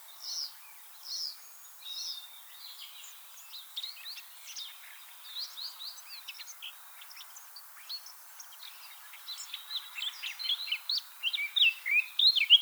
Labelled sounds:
Eurasian Blackcap (Sylvia atricapilla)
- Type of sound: song